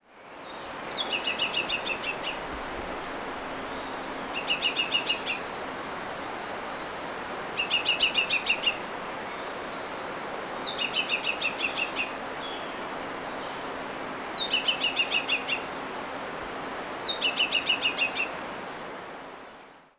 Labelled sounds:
Common Chaffinch (Fringilla coelebs)
- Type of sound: call
- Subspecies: maderensis
- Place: Nogueira, Parque Natural do Ribeiro Frio, Madeira, Portugal
- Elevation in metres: 460
- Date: 2016-04-29 12:15
- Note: 2 types of calls. Same bird as XC315385